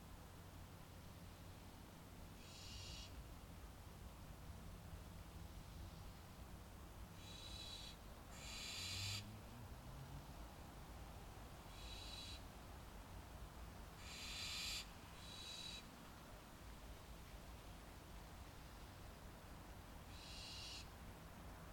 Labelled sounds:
Western Barn Owl (Tyto alba)